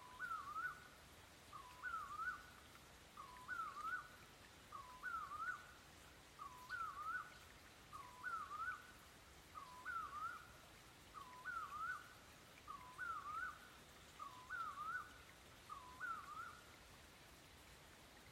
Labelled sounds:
Silky-tailed Nightjar (Antrostomus sericocaudatus)
- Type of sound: song